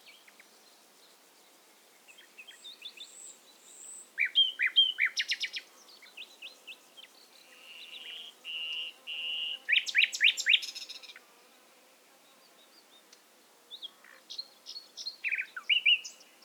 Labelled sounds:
Common Nightingale (Luscinia megarhynchos)
- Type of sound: song